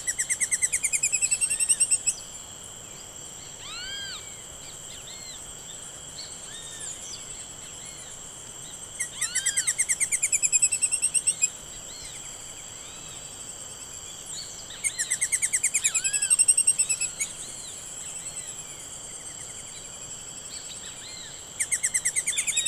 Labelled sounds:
Green-tailed Goldenthroat (Polytmus theresiae)
- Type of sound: song